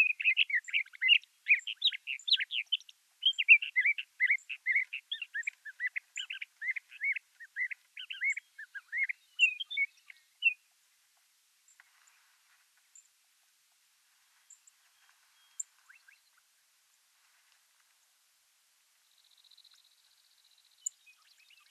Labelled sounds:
Sage Thrasher (Oreoscoptes montanus)
- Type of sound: song